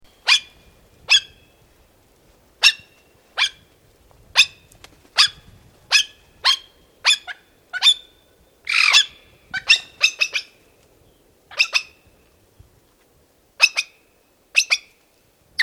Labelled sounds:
Black-throated Magpie-Jay (Calocitta colliei)
- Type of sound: call
- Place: Sonora, Mexico
- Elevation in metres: 550
- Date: 2012-12-19 08:00